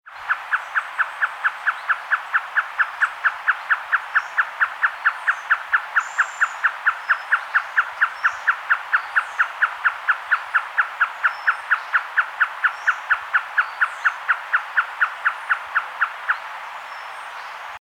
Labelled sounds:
Blackish Tapaculo (Scytalopus latrans)
- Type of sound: song
- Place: R.N. Rio Blanco, Caldas, Colombia
- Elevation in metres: 2600
- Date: 2009-12-29 09:00